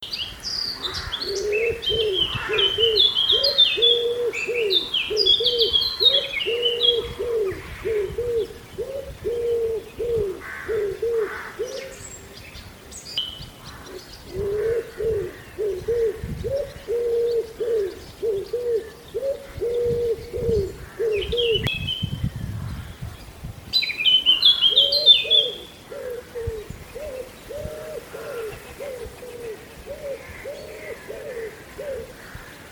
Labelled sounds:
Common Wood Pigeon (Columba palumbus)
- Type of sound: song
- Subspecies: palumbus
- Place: Kuligow, Mazowieckie region, Poland
- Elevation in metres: 60
- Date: 2009-07-17